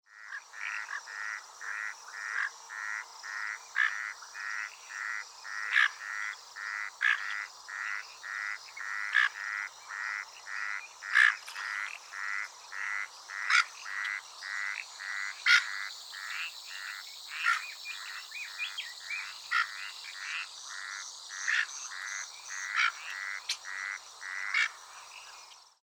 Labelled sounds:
Knob-billed Duck (Sarkidiornis melanotos)
- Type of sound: flight call
- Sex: female
- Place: Kamfinsa Area, Copperbelt Province, Zambia
- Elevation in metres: 1200
- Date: 2023-02-09